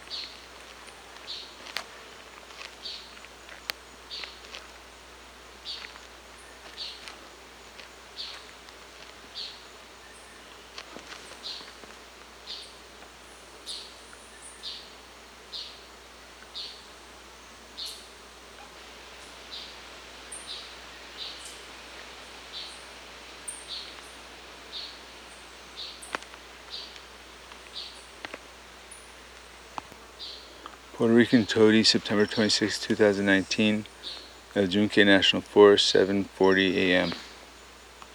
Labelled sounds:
Puerto Rican Tody (Todus mexicanus)
- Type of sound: call